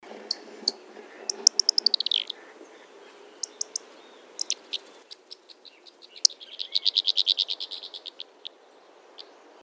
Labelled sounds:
Fork-tailed Flycatcher (Tyrannus savana)
- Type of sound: song
- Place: Londrina State University (near Londrina), Londrina, Parana, Brazil
- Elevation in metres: 600
- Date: 2014-09-13 08:16